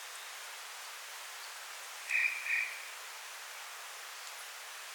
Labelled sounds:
Grey Currawong (Strepera versicolor)
- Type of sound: call
- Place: Mambray Creek, South Australia, Australia
- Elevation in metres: 190
- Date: 2013-07-07 14:00
- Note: A short sample; some noise removed, high-pass filter (< 500 Hz). I heard the sound several times in Mt Remarkable NP, but back home, I realized that I don't know the species. Thanks to the XC forum, I could add Grey Currawong to my Australian bird list!